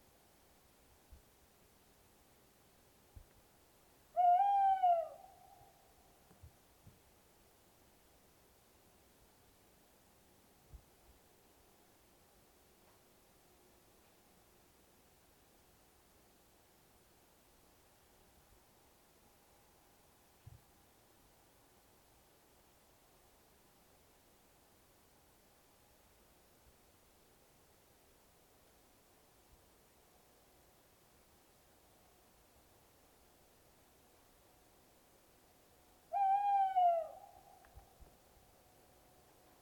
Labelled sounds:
Tawny Owl (Strix aluco)
- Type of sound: song